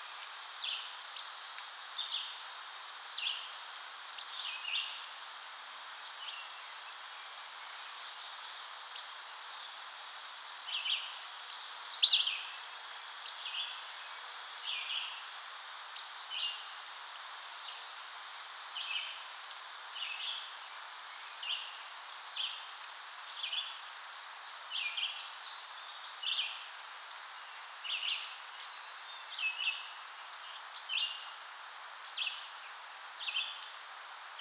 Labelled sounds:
Acadian Flycatcher (Empidonax virescens)
- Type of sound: call